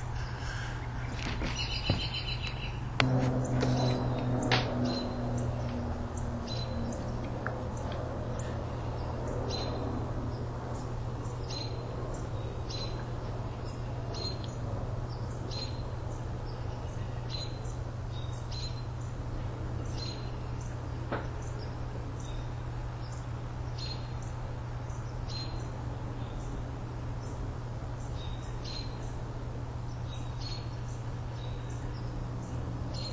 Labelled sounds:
American Robin (Turdus migratorius)
- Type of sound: call